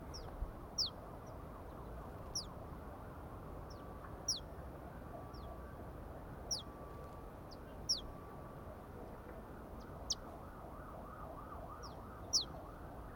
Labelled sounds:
Rufous-collared Sparrow (Zonotrichia capensis)
- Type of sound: call
- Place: Cusco, Cuzco, Cuzco, Peru
- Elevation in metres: 3600
- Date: 2018-06-23 07:30
- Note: two birds in call-contact